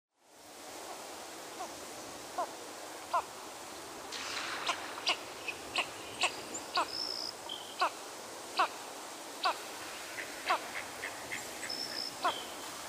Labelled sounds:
Blue-winged Teal (Spatula discors)
- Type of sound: call, flight call
- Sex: male
- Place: Lostwood NWR, Burke County, North Dakota, United States
- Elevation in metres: 700
- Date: 2015-06-05 07:07
- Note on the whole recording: male calls in flight and lands nearby, it calls nearby with more distant males making high-pitched calls at end of recording